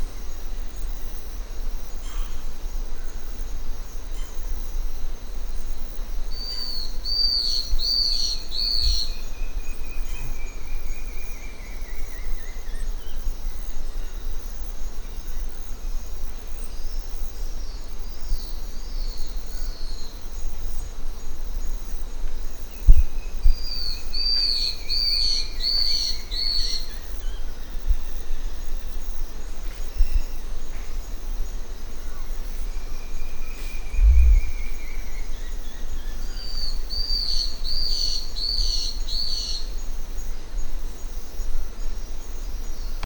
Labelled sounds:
Scaled Antbird (Drymophila squamata)
- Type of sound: song